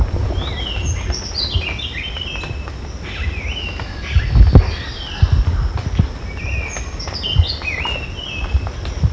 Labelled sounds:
Buff-throated Saltator (Saltator maximus)
- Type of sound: song
- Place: Cocha Cashu Biological Station, Manu National Park, Peru
- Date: 2001-08-25